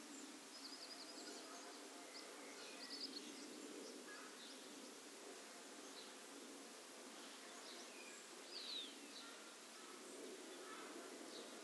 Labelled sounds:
Eurasian Wren (Troglodytes troglodytes)
- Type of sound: song